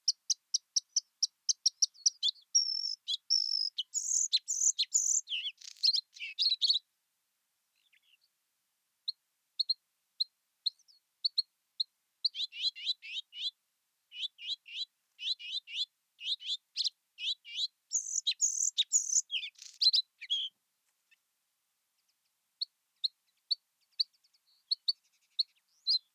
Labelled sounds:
Bluethroat (Luscinia svecica)
- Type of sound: song